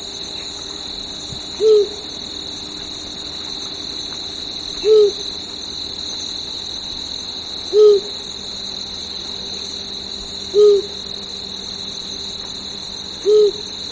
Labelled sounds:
Black-billed Coucal (Centropus bernsteini)
- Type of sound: song